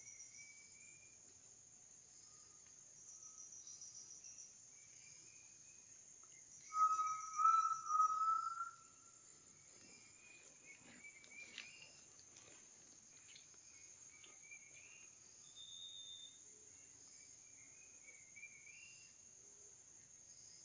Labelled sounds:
Undulated Tinamou (Crypturellus undulatus)
- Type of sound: song